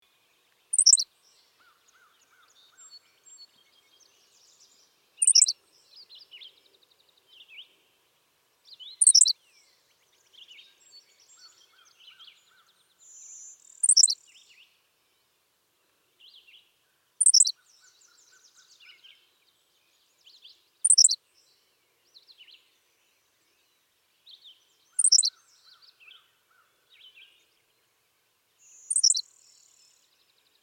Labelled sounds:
Henslow's Sparrow (Centronyx henslowii)
- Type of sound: song
- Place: Murphy-Hanrehan Park Reserve, Dakota, Minnesota, United States
- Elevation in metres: 300
- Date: 2013-06-08 07:44
- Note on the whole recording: Bird #3 recorded today